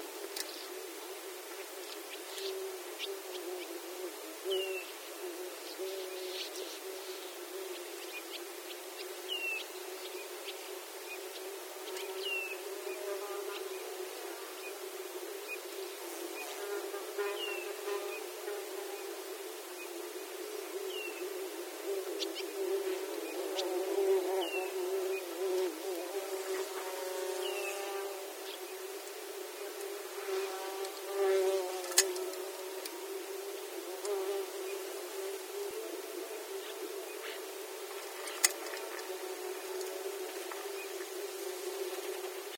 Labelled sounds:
Sand Martin (Riparia riparia)
- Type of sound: song
- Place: Paramo de Sumapaz, Colombia
- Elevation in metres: 3200
- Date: 2008-12-25 07:00